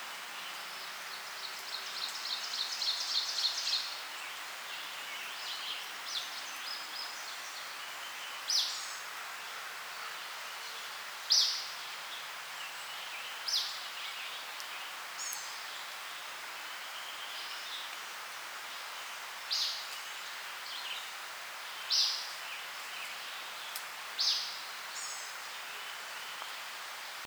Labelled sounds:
Acadian Flycatcher (Empidonax virescens)
- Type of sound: call